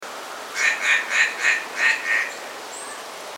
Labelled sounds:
Palawan Crow (Corvus pusillus)
- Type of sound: call
- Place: Sabang, Palawan, Philippines
- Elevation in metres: 30
- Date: 2010-04-22